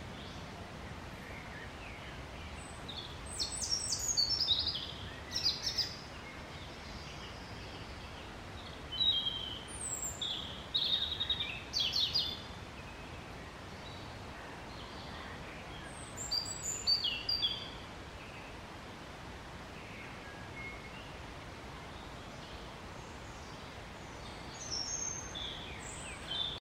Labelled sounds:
European Robin (Erithacus rubecula)
- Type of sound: song